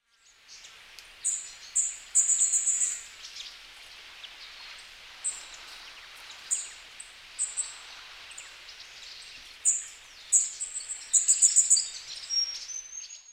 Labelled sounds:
Tasmanian Scrubwren (Sericornis humilis)
- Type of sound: call
- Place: South Bruny, Tasmania, Australia
- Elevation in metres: 0
- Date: 2014-11-19 07:00